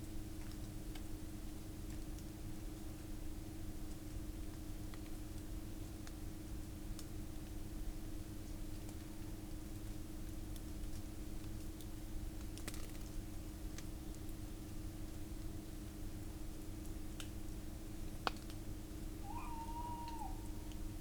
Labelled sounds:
Tawny Owl (Strix aluco)
- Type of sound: call